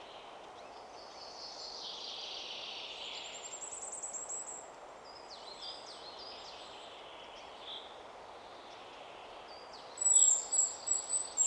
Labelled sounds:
Hazel Grouse (Tetrastes bonasia)
- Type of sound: song